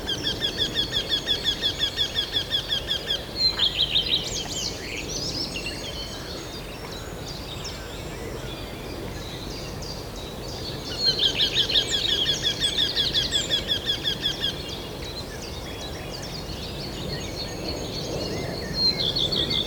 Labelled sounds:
Eurasian Wryneck (Jynx torquilla)
- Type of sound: song